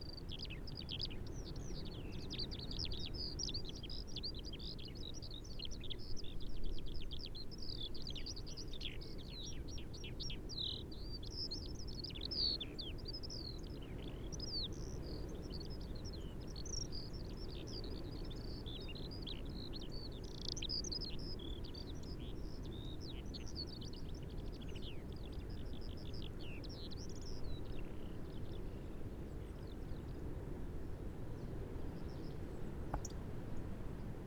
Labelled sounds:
Eurasian Skylark (Alauda arvensis)
- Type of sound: song